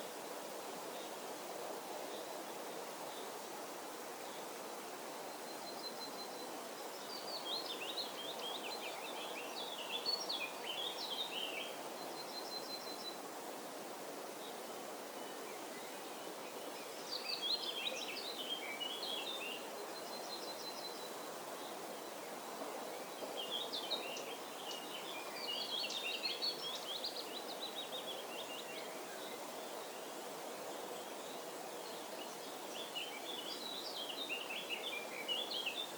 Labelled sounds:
Eurasian Blackcap (Sylvia atricapilla)